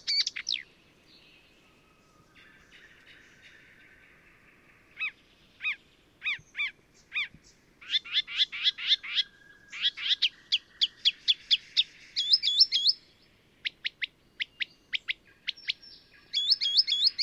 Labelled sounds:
Marsh Warbler (Acrocephalus palustris)
- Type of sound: Song